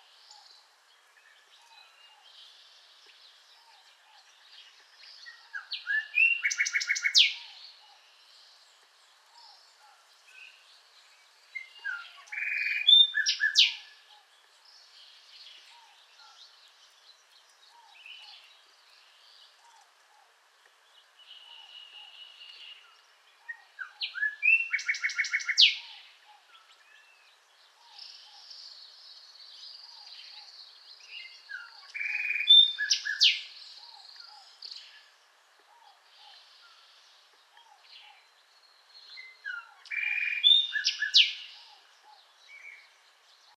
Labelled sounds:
Sinaloa Wren (Thryophilus sinaloa)
- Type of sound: song